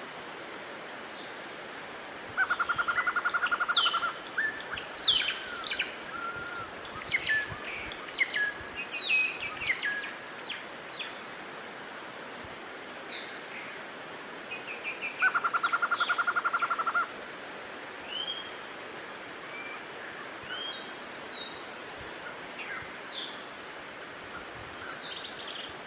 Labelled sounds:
Collared Antshrike (Thamnophilus bernardi)
- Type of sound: song